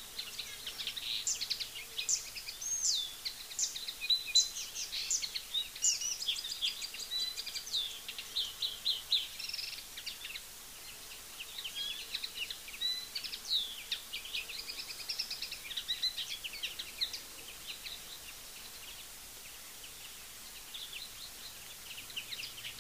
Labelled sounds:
Common Linnet (Linaria cannabina)